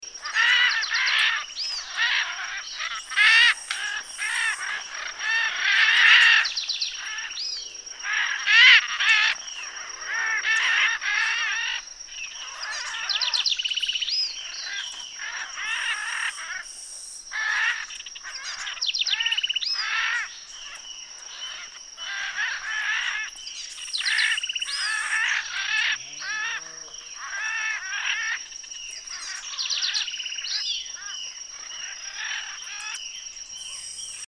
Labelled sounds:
Military Macaw (Ara militaris)
- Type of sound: call
- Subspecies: militaris
- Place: Miazi, Zamora-Chinchipe, Ecuador
- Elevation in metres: 950
- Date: 2011-08-14 17:30
- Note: natural vocalization; calls from a flock of 22 birds flying over